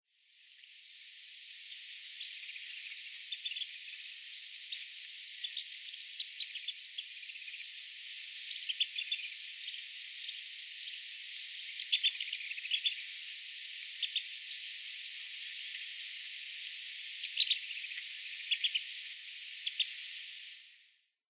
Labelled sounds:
Chestnut Piculet (Picumnus cinnamomeus)
- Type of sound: call
- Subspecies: cinnamomeus
- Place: Aprox 20 km al W de la ciudad de Riohacha, Municipio Riohacha, La Guajira, Colombia
- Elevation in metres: 10
- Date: 2000-11-01